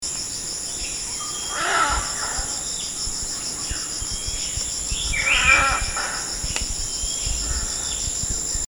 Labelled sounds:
Black Hornbill (Anthracoceros malayanus)
- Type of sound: call
- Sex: male
- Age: adult
- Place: Kinabatangan District (near Kinabatangan), Bahagian Sandakan, Sabah, Malaysia
- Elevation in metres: 20
- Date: 2022-05-24 06:30